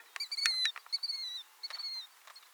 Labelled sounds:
Killdeer (Charadrius vociferus)
- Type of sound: alarm call, flight call
- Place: Tláhuac, Mexico City, Mexico
- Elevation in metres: 2200
- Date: 2020-09-12 07:00